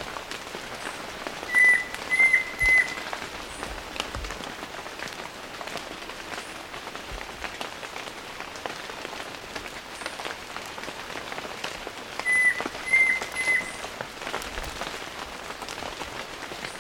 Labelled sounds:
White-bellied Antpitta (Grallaria hypoleuca)